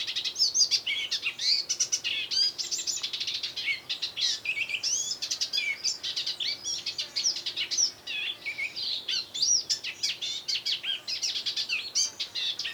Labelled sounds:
Western Olivaceous Warbler (Iduna opaca)
- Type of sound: song